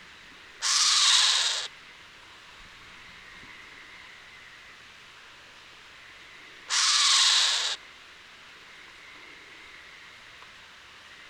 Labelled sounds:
Eastern Screech Owl (Megascops asio)
- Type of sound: call